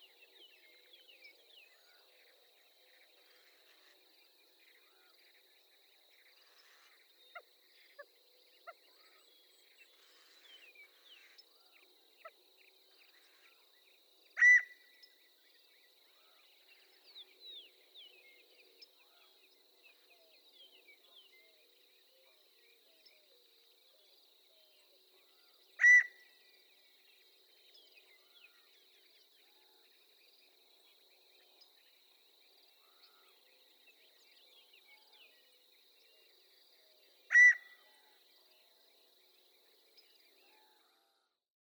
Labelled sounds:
Scaled Quail (Callipepla squamata)